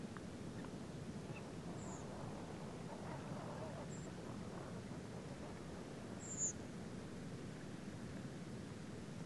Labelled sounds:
Redwing (Turdus iliacus)
- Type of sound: nocturnal flight call
- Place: Barleycove, County Cork, Ireland
- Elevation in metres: 0
- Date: 2022-11-17 23:00